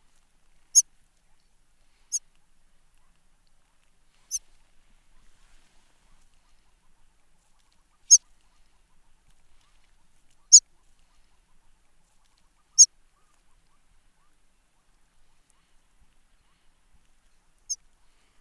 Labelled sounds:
White-winged Diuca Finch (Diuca speculifera)
- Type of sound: call